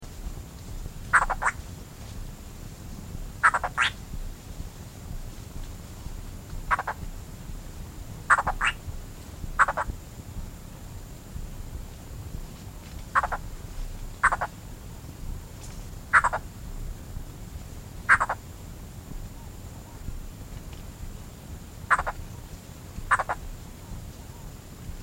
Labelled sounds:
Bicolored Wren (Campylorhynchus griseus)
- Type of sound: foraging notes
- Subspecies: minor
- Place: Hato el Frio, 5 km W Mantecal, Apure, Venezuela
- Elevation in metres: 84
- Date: 1984-12-09 17:20